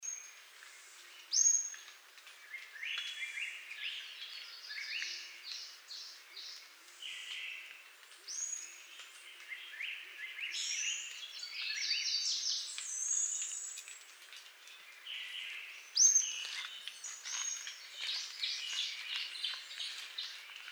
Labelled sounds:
Yellowish Flycatcher (Empidonax flavescens)
- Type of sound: call
- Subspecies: salvini
- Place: Campamento El Triunfo, Chiapas, Mexico
- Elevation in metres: 1900
- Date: 2015-03-26 07:38
- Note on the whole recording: female position note after 0:28, mostly male position notes